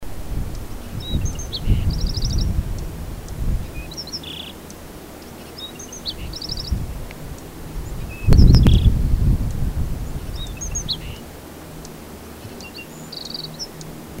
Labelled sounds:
Black-throated Sparrow (Amphispiza bilineata)
- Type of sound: song
- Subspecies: deserticola
- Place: Cameo, Mesa County, Colorado, United States
- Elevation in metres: 1200
- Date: 2010-04-20